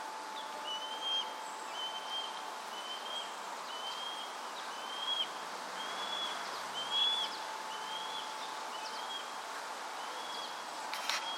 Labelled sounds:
Red-tailed Hawk (Buteo jamaicensis)
- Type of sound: begging call, flight call
- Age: juvenile
- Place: Helmville, Powell County, Montana, United States
- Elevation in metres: 1300
- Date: 2014-07-18 07:00